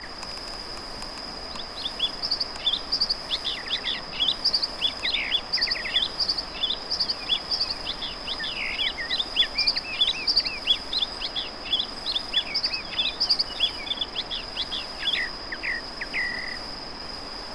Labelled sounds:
Plumbeous Seedeater (Sporophila plumbea)
- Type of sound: song
- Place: Gran Sabana northern side, Bolivar 1100 -, Venezuela
- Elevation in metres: 1300
- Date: 2002-07-29 06:30